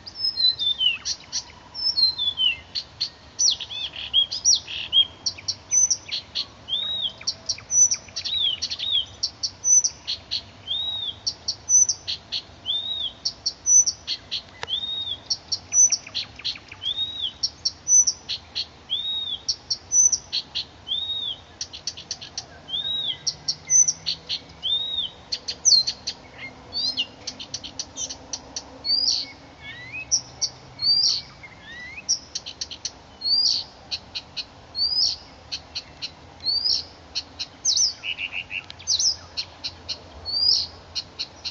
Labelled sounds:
Blyth's Reed Warbler (Acrocephalus dumetorum)
- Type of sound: song